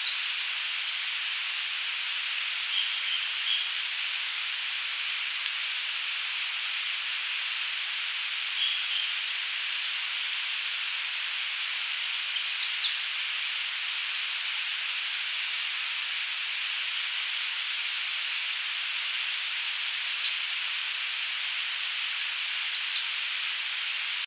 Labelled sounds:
Northern Tufted Flycatcher (Mitrephanes phaeocercus)
- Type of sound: call